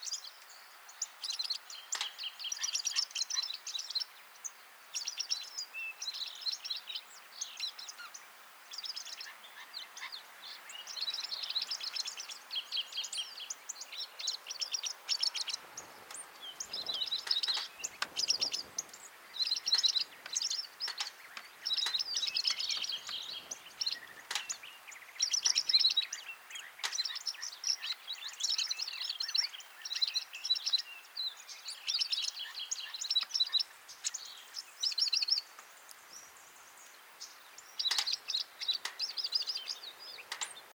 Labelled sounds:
Dark-eyed Junco (Junco hyemalis)
- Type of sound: subsong